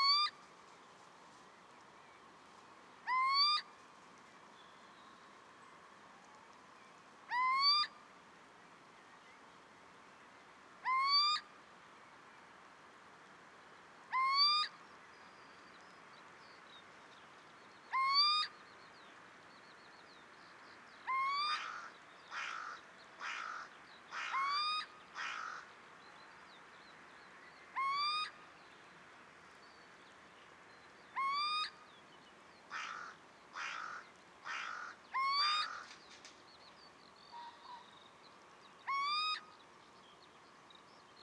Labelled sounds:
Little Owl (Athene noctua)